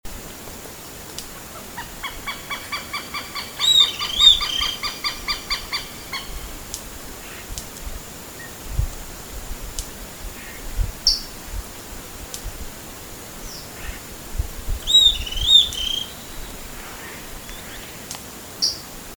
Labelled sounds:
Southern Antpipit (Corythopis delalandi)
- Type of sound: song, snaps
- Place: Lavras, Lavras, Minas Gerais, Brazil
- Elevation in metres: 800
- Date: 2014-02-25 13:00